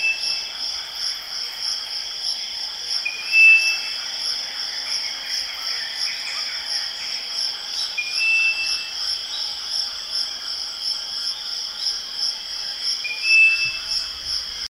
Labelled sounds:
Blackcap Illadopsis (Illadopsis cleaveri)
- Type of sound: song